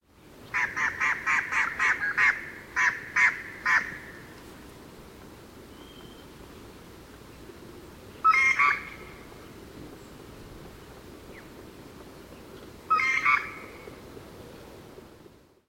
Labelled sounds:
Grey Treepie (Dendrocitta formosae)
- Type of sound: call
- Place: Doi Ang Khang, North Western Thailand, Thailand
- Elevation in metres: 1400
- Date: 2011-12-16 06:00